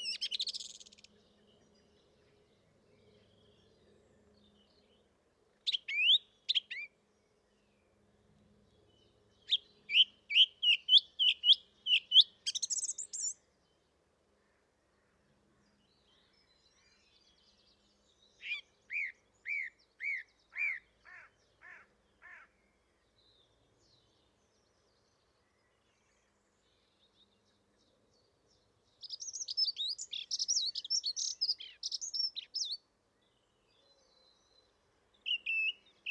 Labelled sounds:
Song Thrush (Turdus philomelos)